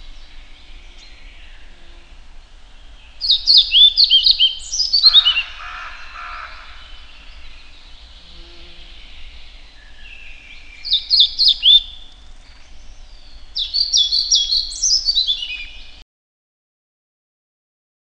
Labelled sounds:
European Pied Flycatcher (Ficedula hypoleuca)
- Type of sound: song